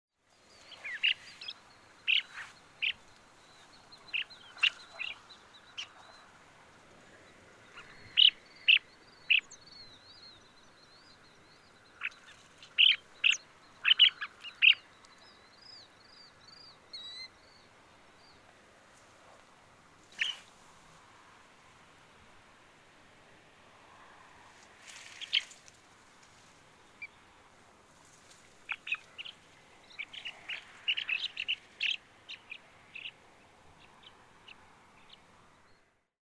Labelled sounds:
Pectoral Sandpiper (Calidris melanotos)
- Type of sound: call
- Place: United States Oyhut Game Range, Ocean Shores, Grays Harbor, Washington, United States
- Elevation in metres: 10
- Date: 2012-10-06 13:30